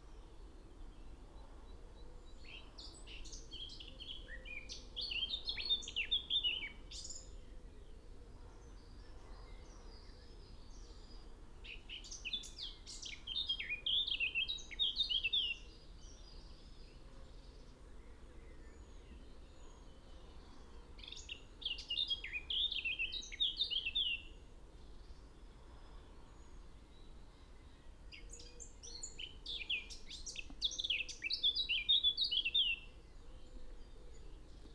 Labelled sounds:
Eurasian Blackcap (Sylvia atricapilla)
- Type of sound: song